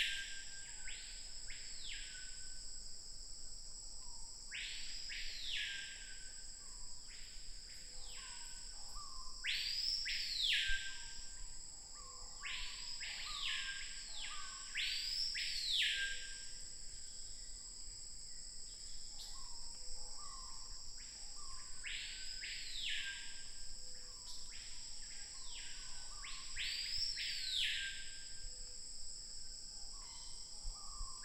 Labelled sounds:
Screaming Piha (Lipaugus vociferans)
- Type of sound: song